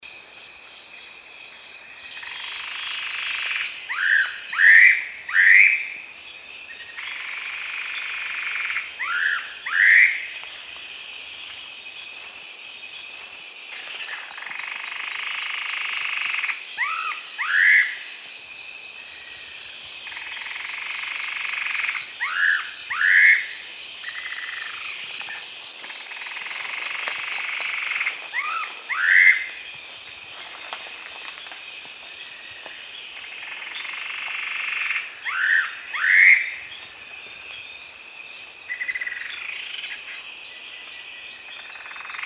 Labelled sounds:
Cryptic Treehunter (Cichlocolaptes mazarbarnetti)
- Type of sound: dawn song
- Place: Estação Ecológica de Murici, Murici, Alagoas, Brazil
- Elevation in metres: 580
- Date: 2007-04-20 5:30
- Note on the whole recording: DCB 578-4, whole take, XC180893 is a cut of this take